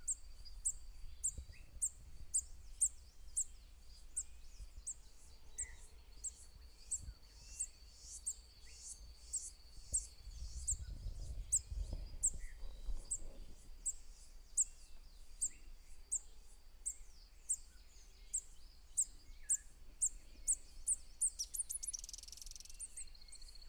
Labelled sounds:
Common Bush Tanager (Chlorospingus flavopectus)
- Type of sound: dawn song
- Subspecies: phaeocephalus
- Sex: male
- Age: adult
- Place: Moromoro (Cab. en el Vado) (near Moromoro), Piñas, El Oro, Ecuador
- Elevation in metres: 950
- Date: 2017-02-25 06:00